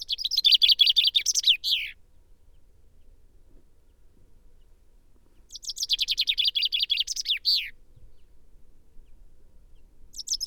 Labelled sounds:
Common Chaffinch (Fringilla coelebs)